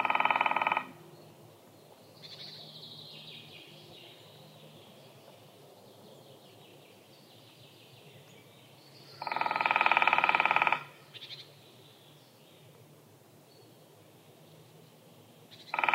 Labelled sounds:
Lesser Spotted Woodpecker (Dryobates minor)
- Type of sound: drumming